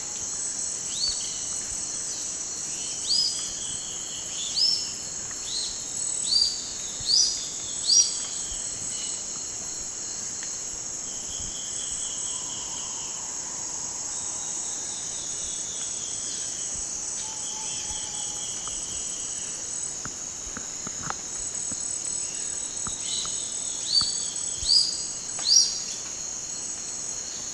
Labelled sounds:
Orange-eyed Flatbill (Tolmomyias traylori)
- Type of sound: call
- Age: adult
- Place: Tierra Blanca, Loreto, Peru
- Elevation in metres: 170
- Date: 2013-06-15 08:00